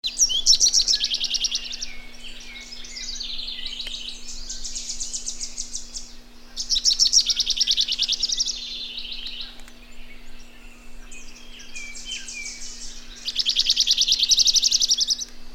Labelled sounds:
American Goldfinch (Spinus tristis)
- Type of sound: song
- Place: 3 km south of Fishing Lake, SK, Canada
- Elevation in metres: 3
- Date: 2013-05-28 08:57